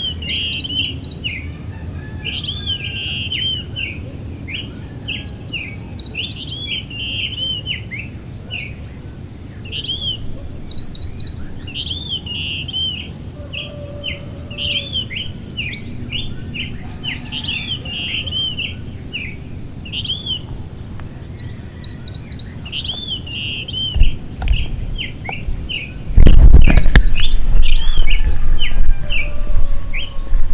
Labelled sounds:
Yellow-bellied Elaenia (Elaenia flavogaster)
- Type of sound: song